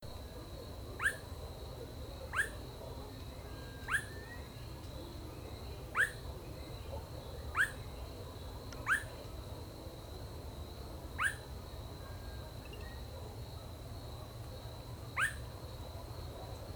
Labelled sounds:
Blackish Tapaculo (Scytalopus latrans)
- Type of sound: song
- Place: Reserva La Montaña Aula Manzanillo, Colombia
- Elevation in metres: 2100
- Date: 2017-10-30 08:00